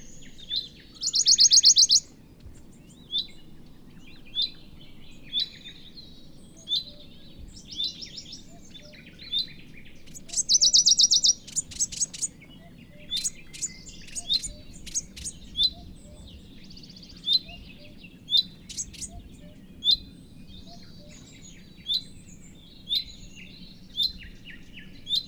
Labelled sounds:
Western Bonelli's Warbler (Phylloscopus bonelli)
- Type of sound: song, Agressive calls
- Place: Tierra de Tábara (near Escober de Tábara), Zamora, Castilla y León, Spain
- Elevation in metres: 800
- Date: 2023-05-05 07:30